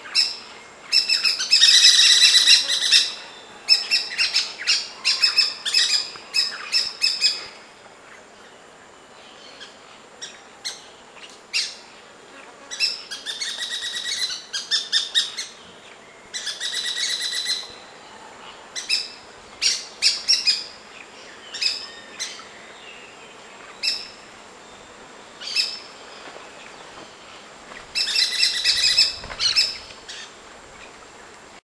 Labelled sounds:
Pfrimer's Parakeet (Pyrrhura pfrimeri)
- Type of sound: call